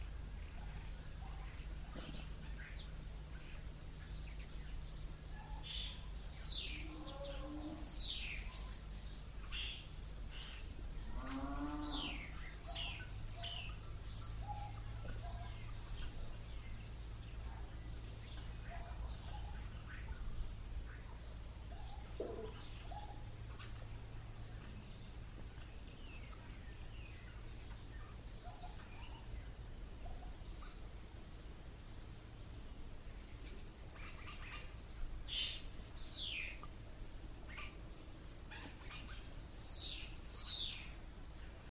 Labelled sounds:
Spotless Starling (Sturnus unicolor)